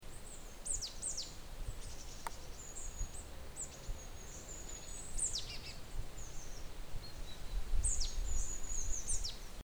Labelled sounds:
Marsh Tit (Poecile palustris)
- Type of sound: call
- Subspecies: dresseri
- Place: Great Britain, Rutland, England, United Kingdom
- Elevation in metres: 100
- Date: 2020-07-21 10:30